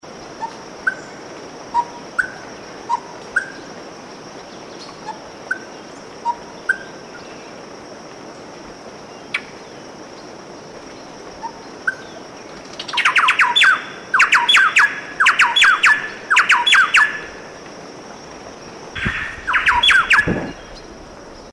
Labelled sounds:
Thrush-like Wren (Campylorhynchus turdinus)
- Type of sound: song
- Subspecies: hypostictus
- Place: Cordillera Kutuku, Ecuador
- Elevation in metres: 975
- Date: 2010-02-12 09:30